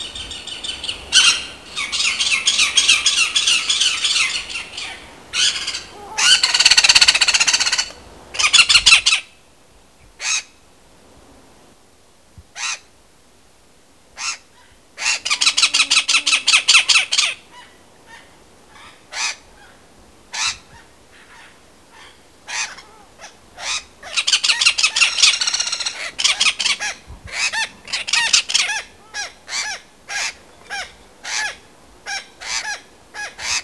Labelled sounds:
Great Spotted Cuckoo (Clamator glandarius)
- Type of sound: call